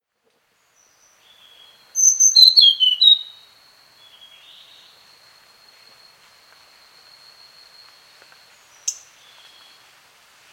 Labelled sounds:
Hainan Blue Flycatcher (Cyornis hainanus)
- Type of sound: call, song
- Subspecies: hainanus
- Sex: female
- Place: Sabsadao Station, Thablan National Park, Thailand
- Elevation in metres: 280
- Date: 2015-11-21 08:00
- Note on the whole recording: Same individual as XC294145